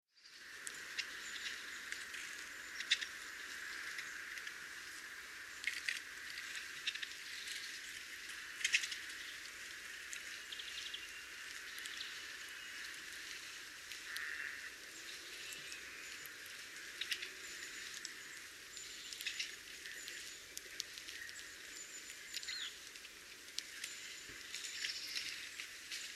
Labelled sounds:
Eurasian Siskin (Spinus spinus)
- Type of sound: call
- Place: Lauwersmeer, Groningen, Netherlands
- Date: 2008-02-10 09:20